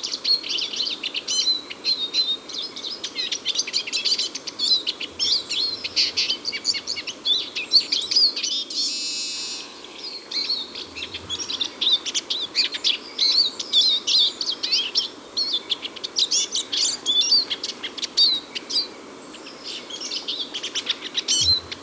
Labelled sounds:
Eurasian Siskin (Spinus spinus)